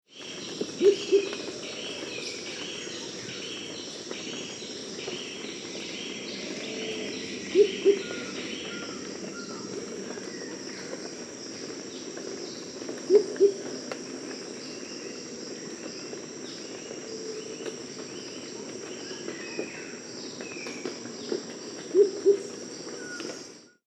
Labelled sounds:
Lesson's Motmot (Momotus lessonii)
- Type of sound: song
- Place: Esquinas lodge, Piedras Blancas NP, Puntarenas, Costa Rica
- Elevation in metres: 100
- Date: 2010-03-20 06:35
- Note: (Background: Black-throated Trogon, Bright-rumped Attila)